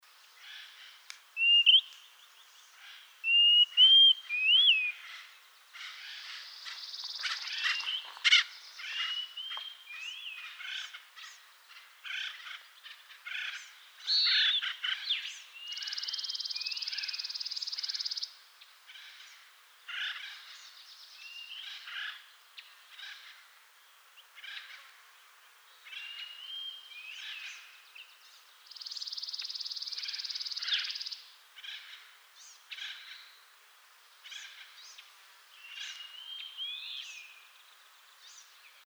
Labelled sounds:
Acorn Woodpecker (Melanerpes formicivorus)
- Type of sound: call
- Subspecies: formicivorus
- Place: Rucker Canyon, Chiricahua Mountains, United States
- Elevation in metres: 1800
- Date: 2015-05-31 07:19
- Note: two chasing, interacting birds